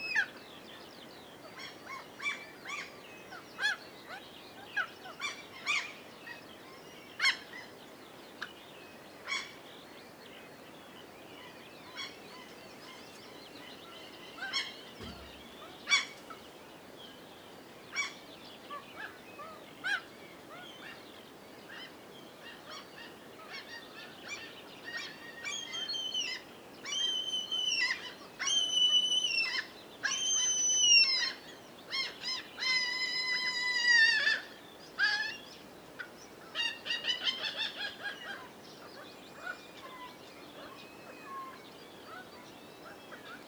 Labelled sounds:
Common Gull (Larus canus)